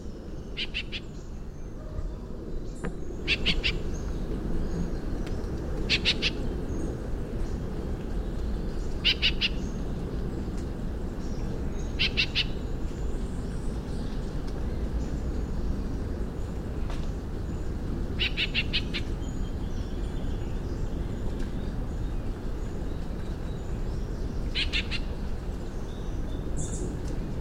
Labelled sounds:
Black-backed Oriole (Icterus abeillei)
- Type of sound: call
- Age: juvenile
- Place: Mx, Distrito Federal, Lomas de Bezares, Calle Colina, Mexico
- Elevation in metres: 2400
- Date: 2016-07-29 08:00
- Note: wildtronics mono amplified DR05 without tripod